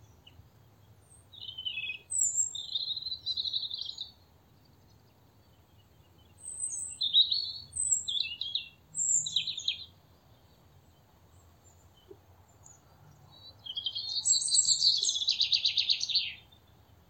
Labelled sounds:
European Robin (Erithacus rubecula)
- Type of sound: song